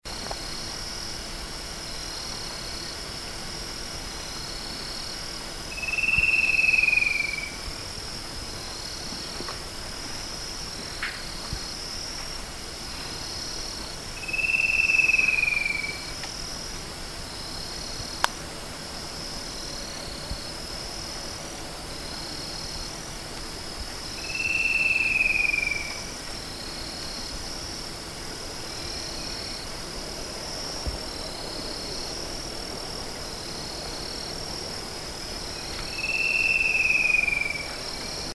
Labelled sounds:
Fan-tailed Cuckoo (Cacomantis flabelliformis)
- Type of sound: song
- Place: Kumul Lodge, Enga province, Papua New Guinea
- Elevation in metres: 2700
- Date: 2009-07-08 14:30